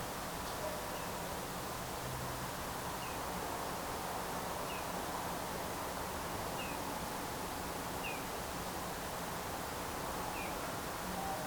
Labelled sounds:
Eurasian Dotterel (Charadrius morinellus)
- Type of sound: nocturnal flight call
- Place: Leno, Provincia di Brescia, Lombardia, Italy
- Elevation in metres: 70
- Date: 2021-11-06 20:30
- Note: 8:30 pm